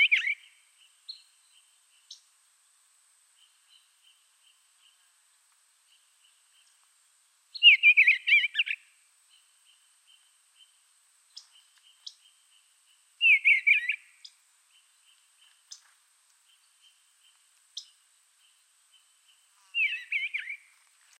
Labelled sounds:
Eastern Bluebird (Sialia sialis)